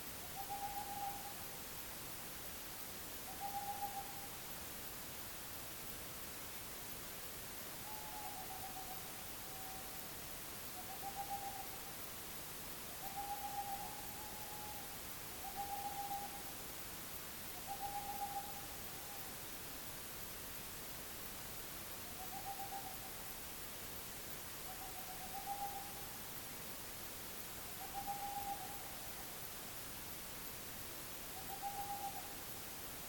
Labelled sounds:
Boreal Owl (Aegolius funereus)